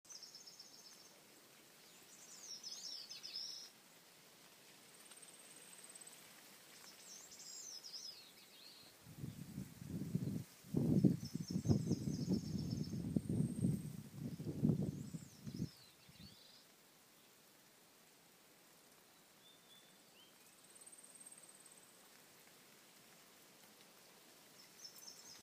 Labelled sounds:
Bicknell's Thrush (Catharus bicknelli)
- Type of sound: song
- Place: Parc Regional du Massif du Sud, Les Etchemins Regional County Municipality, Quebec, Canada
- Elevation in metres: 819
- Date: 2013-07-19 05:30